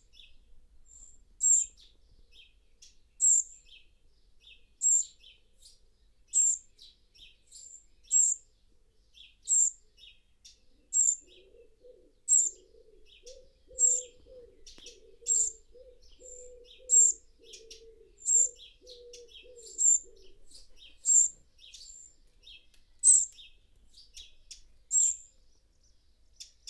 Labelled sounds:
Eurasian Wren (Troglodytes troglodytes)
- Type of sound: call